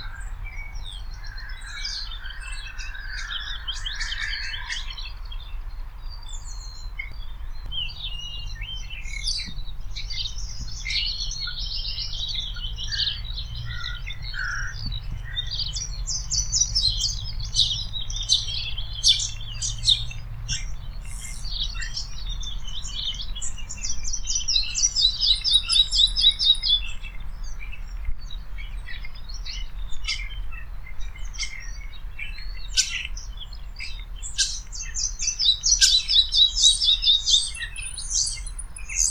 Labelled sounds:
Red-breasted Flycatcher (Ficedula parva)